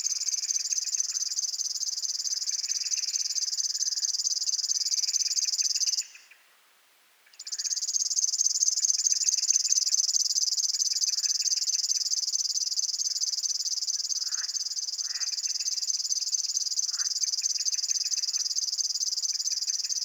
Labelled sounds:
River Warbler (Locustella fluviatilis)
- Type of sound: song